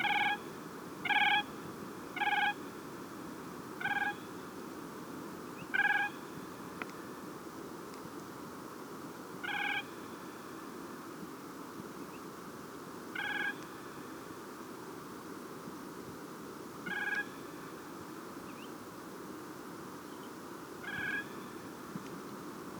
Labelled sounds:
Siberian Crane (Leucogeranus leucogeranus)
- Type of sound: call